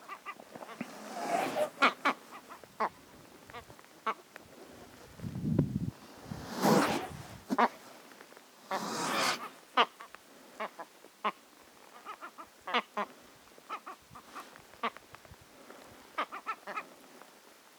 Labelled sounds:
Great Skua (Stercorarius skua)
- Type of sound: alarm call